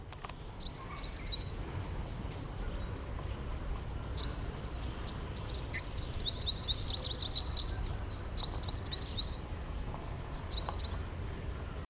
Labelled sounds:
Purple Sunbird (Cinnyris asiaticus)
- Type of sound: call
- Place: Manipal, India
- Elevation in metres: 80
- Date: 2012-10-18 08:00